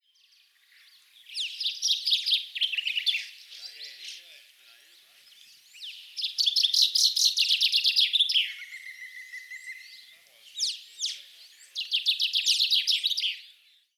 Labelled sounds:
Common Chaffinch (Fringilla coelebs)
- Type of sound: song
- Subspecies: africana
- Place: Toubkal National Park (near Oukaimeden), Al Haouz, Marrakesh-Tensift-El Haouz, Morocco
- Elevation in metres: 2600
- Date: 2014-03-07 10:30